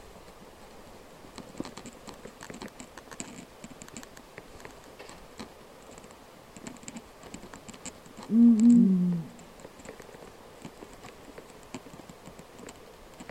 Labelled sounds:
Blakiston's Fish Owl (Bubo blakistoni)
- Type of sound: call